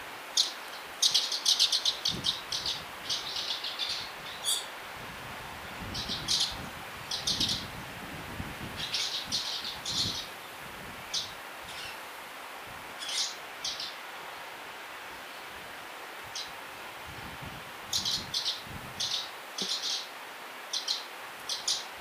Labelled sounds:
Eurasian Crag Martin (Ptyonoprogne rupestris)
- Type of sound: flight call
- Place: Hoya de Huesca/Plana de Uesca (near Agüero), Huesca, Aragón, Spain
- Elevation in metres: 650
- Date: 2020-06-10 13:00